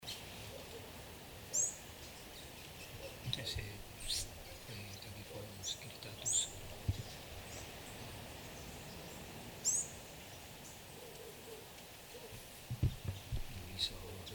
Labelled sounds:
Flame-crested Tanager (Loriotus cristatus)
- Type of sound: call
- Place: Praia do Felix, Ubatuba, Sao Paulo, Brazil
- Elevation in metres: 2
- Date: 2004-02-18 08:00